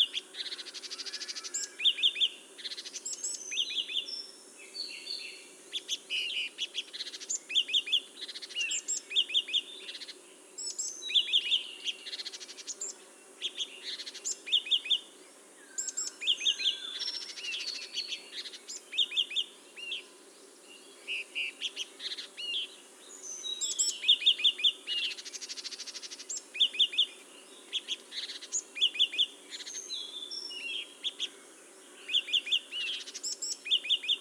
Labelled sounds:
Yellow-cheeked Tit (Machlolophus spilonotus)